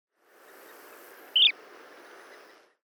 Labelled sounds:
Least Sandpiper (Calidris minutilla)
- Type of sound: call
- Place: Biolab Road, Canaveral National Seashore, Brevard County, Florida, United States
- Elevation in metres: 0
- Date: 2013-07-16 08:47
- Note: a Least Sandpiper call among a spread out feeding flock of mostly Least Sandpipers